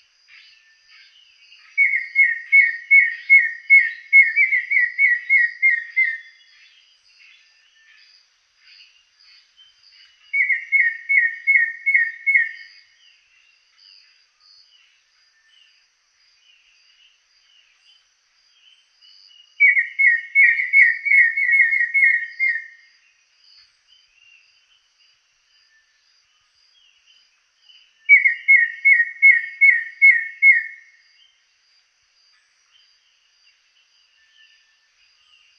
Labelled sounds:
Goeldi's Antbird (Percnostola goeldii)
- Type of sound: song